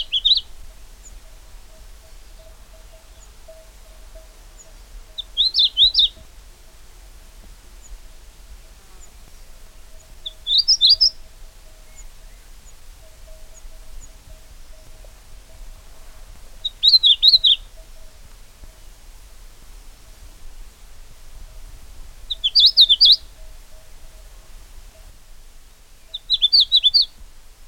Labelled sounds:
Whistler's Warbler (Phylloscopus whistleri)
- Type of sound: song